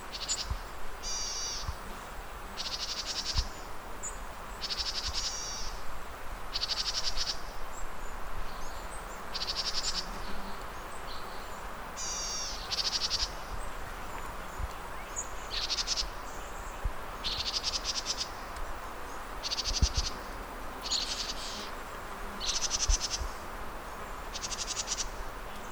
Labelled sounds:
House Wren (Troglodytes aedon)
- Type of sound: call